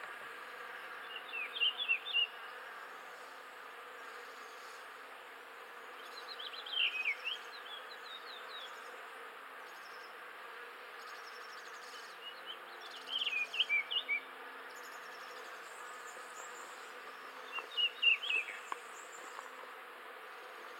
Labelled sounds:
Blue Rock Thrush (Monticola solitarius)
- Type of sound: song
- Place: Opoul-Périllos, Pyrénées-Orientales, Languedoc-Roussillon, France
- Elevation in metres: 300
- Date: 2021-03-26 16:00